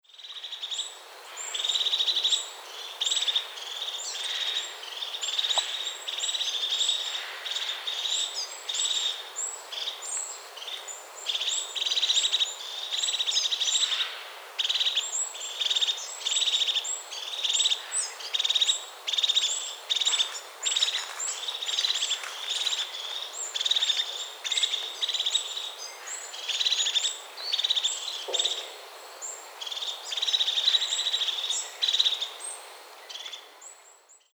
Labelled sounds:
European Crested Tit (Lophophanes cristatus)
- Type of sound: call
- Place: Naturpark Stromberg-Heuchelberg, Baden-Württemberg, Germany
- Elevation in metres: 440
- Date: 2015-01-04
- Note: In treetops. Coniferous forest. Late afternoon